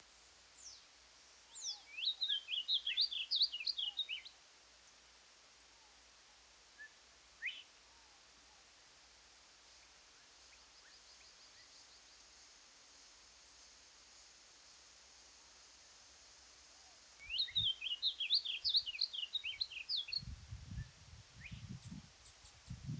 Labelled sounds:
Grey-crowned Yellowthroat (Geothlypis poliocephala)
- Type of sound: song
- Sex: male
- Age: adult
- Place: Mancha, Actopan, Veracruz, Mexico
- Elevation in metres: 0
- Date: 2021-07-29 10:59
- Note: Male singing from a wire in a agricultural field. The recording was shortened making intervals between songs shorter